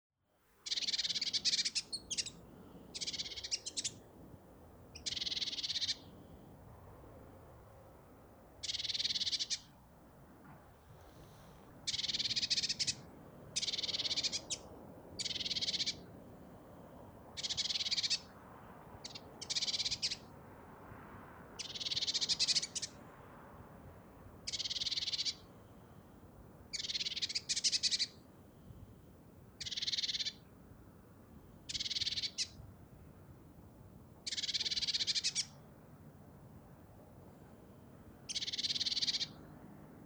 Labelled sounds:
Great Tit (Parus major)
- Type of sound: call, song
- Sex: female
- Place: Sandvika, Stange, Norway
- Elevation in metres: 120
- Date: 2018-12-31 11:53